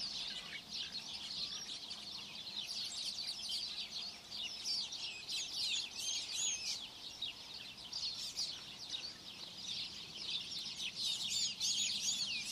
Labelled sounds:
Spanish Sparrow (Passer hispaniolensis)